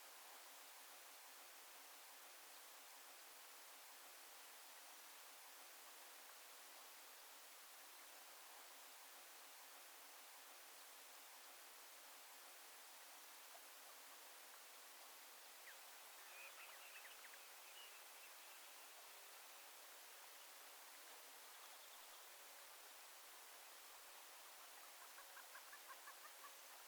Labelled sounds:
Puna Pipit (Anthus brevirostris)
- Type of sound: song